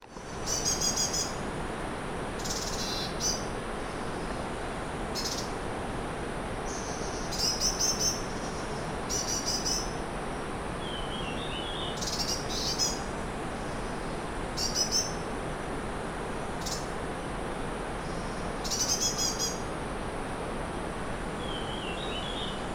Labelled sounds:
White-bellied Erpornis (Erpornis zantholeuca)
- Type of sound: alarm call, call
- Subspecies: griseiloris
- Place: Taiwan, Hualien County, Taiwan Province
- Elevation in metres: 400
- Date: 2011-06-01 06:48